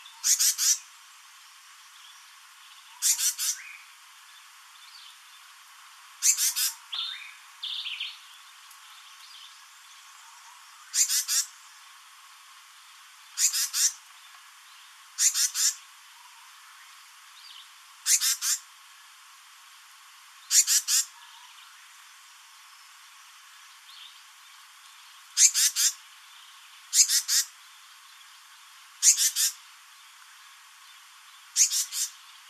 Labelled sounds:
Blue-mantled Crested Flycatcher (Trochocercus cyanomelas)
- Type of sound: call
- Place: Bathurst, Eastern Cape, South Africa
- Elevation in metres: 240
- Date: 2015-05-16 09:46